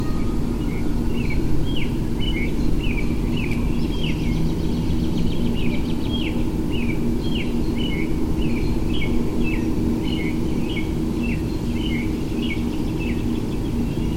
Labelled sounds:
American Robin (Turdus migratorius)
- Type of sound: song
- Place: Dover, Kent County, Delaware, United States
- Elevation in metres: 10
- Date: 2016-06-07 20:30
- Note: Bird heard shortly after sunset on my NFC mic